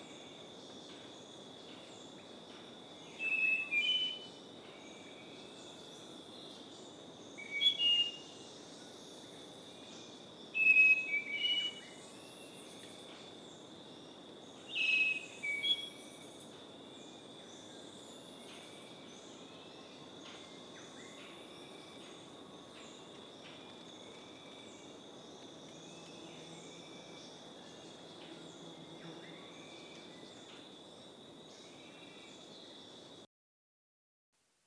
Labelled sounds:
Speckled Nightingale-Thrush (Catharus maculatus)